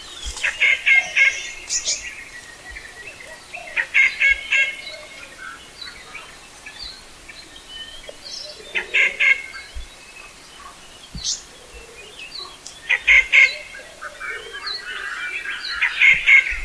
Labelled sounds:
Rufous Treepie (Dendrocitta vagabunda)
- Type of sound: call
- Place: Tmat Boey, Preah Vihear Province, Cambodia
- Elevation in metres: 70
- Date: 2015-02-07 07:30